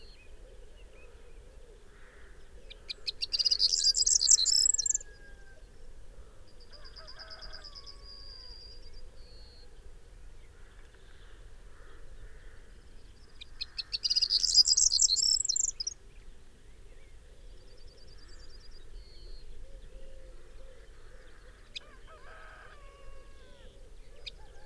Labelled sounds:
Corn Bunting (Emberiza calandra)
- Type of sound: song
- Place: Ryedale District (near Helperthorpe), North Yorkshire, England, United Kingdom
- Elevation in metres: 80
- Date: 2011-07-03 06:07